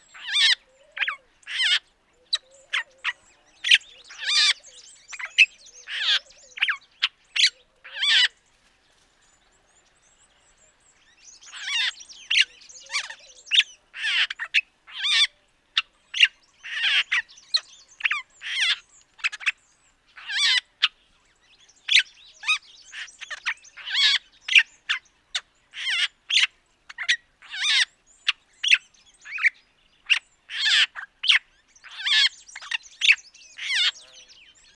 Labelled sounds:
Greater Blue-eared Starling (Lamprotornis chalybaeus)
- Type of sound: song